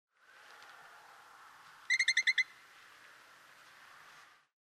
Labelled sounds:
Biddulph's Ground Jay (Podoces biddulphi)